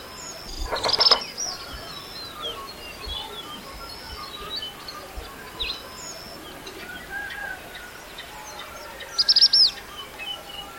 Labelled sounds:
Asian Palm Swift (Cypsiurus balasiensis)
- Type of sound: flight call
- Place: Kratie, Cambodia
- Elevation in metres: 10
- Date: 2015-02-09 08:00